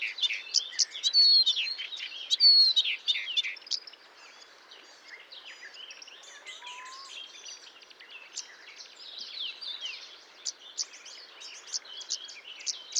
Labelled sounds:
Blyth's Reed Warbler (Acrocephalus dumetorum)
- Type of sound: song